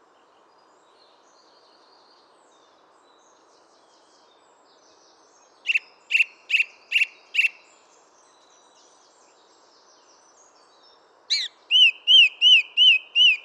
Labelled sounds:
Song Thrush (Turdus philomelos)
- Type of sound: song